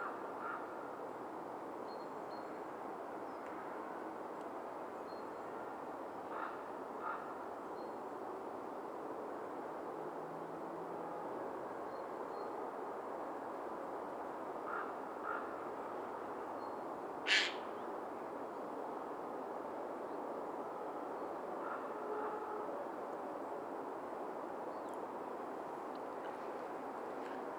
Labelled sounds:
Northern Raven (Corvus corax)
- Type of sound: call